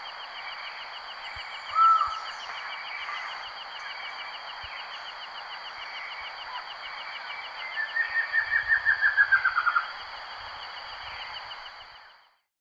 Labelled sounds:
Plain Antvireo (Dysithamnus mentalis)
- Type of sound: song